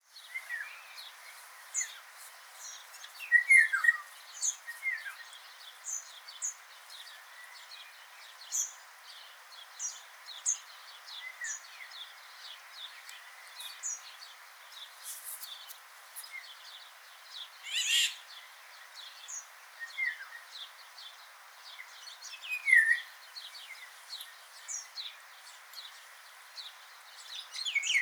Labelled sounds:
Indian Golden Oriole (Oriolus kundoo)
- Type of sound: call, song
- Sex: male
- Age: adult
- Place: Yakhchi Mina, Darvoz, Gorno-Badakhshan Autonomous Province, Tajikistan
- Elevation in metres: 1100
- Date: 2022-06-15 17:30